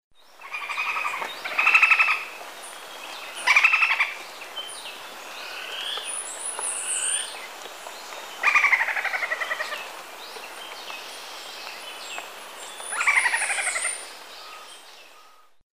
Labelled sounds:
Golden-headed Quetzal (Pharomachrus auriceps)
- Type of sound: alarm call
- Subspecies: auriceps
- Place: Pichincha: Tandayapa ridge 3 km SSW Tandayapa, Ecuador
- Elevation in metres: 2250